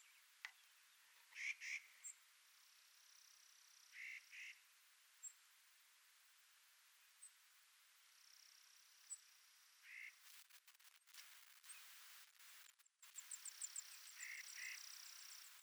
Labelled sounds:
Brewer's Sparrow (Spizella breweri)